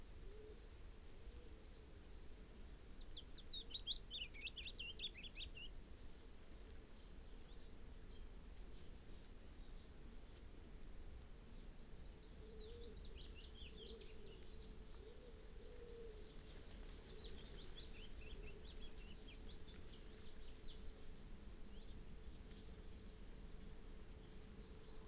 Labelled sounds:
Willow Warbler (Phylloscopus trochilus)
- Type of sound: call, song
- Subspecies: trochilus
- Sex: male
- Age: adult
- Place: Ryedale District (near West Lutton), North Yorkshire, England, United Kingdom
- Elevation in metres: 100
- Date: 2021-07-17 06:30